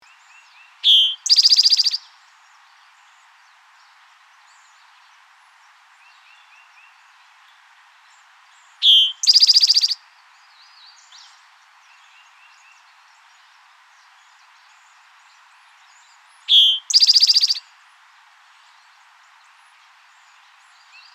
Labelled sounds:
Eastern Towhee (Pipilo erythrophthalmus)
- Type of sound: song
- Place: Steel Creek, Buffalo National River, Madison Co., Arkansas, United States
- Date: 2009-04-26 06:50